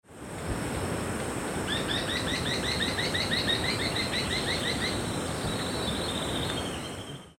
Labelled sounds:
Azara's Spinetail (Synallaxis azarae)
- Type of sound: alarm call
- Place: Jujuy: PN Calilegua: Aguas Negras, Argentina
- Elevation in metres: 600
- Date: 2000-02-24 10:10
- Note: Tape ref. (A 175-182)